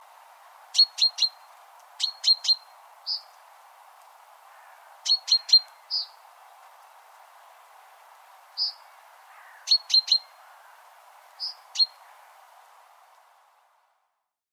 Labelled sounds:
Great Tit (Parus major)
- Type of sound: call
- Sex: male
- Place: Bellechasse, FR, Switzerland
- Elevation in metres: 440
- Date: 2017-03-04 09:50